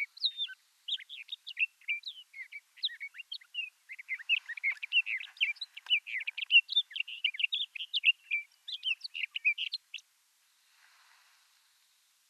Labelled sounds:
Sage Thrasher (Oreoscoptes montanus)
- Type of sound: song